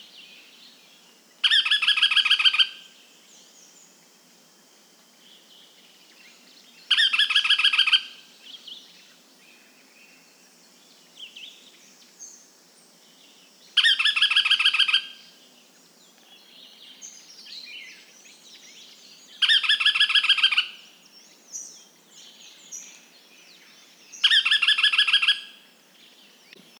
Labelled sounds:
White-eyed Foliage-gleaner (Automolus leucophthalmus)
- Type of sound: song